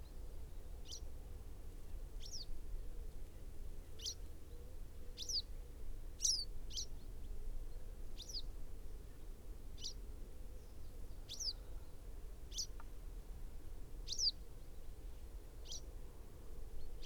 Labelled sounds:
Western Yellow Wagtail (Motacilla flava)